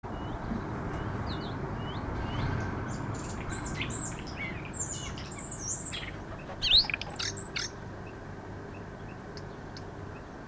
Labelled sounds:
Common Redstart (Phoenicurus phoenicurus)
- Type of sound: song
- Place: Башмачникова (near Cheboksary), gorod Cheboksary, Chuvashia, Russian Federation
- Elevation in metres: 160
- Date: 2020-05-18 04:30